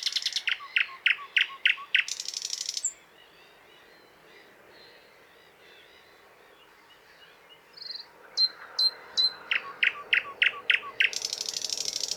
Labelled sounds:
Thrush Nightingale (Luscinia luscinia)
- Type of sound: song